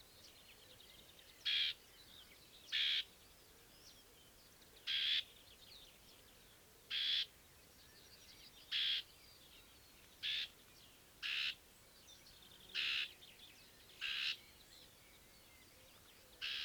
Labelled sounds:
Common Whitethroat (Curruca communis)
- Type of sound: call
- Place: Ryedale District (near Helperthorpe), North Yorkshire, England, United Kingdom
- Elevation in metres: 80
- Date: 2012-06-12 05:16